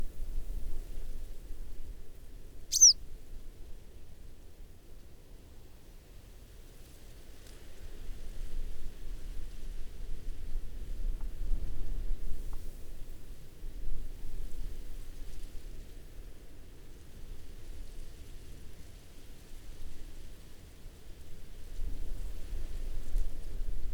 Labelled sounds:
Western Yellow Wagtail (Motacilla flava)
- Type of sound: call, flight call
- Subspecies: flavissima
- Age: adult
- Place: Ryedale District (near West Lutton), North Yorkshire, England, United Kingdom
- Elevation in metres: 110
- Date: 2020-07-29 06:47